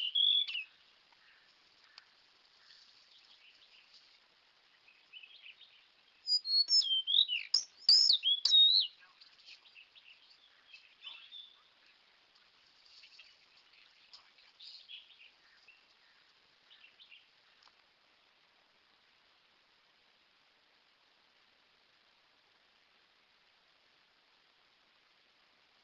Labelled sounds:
White-bellied Blue Robin (Sholicola albiventris)
- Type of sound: song